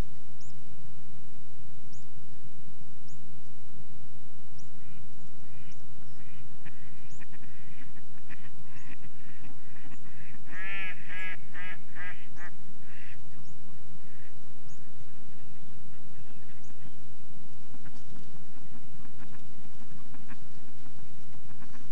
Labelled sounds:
European Rock Pipit (Anthus petrosus)
- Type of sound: flight call